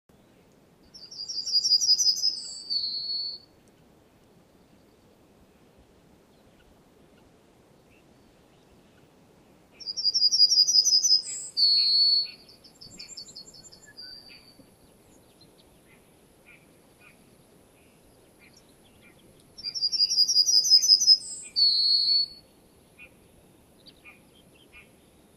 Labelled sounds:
Yellowhammer (Emberiza citrinella)
- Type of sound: song
- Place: Dahme-Spreewald (near Heidesee), Brandenburg, Germany
- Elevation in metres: 40
- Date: 2015-05-14 07:10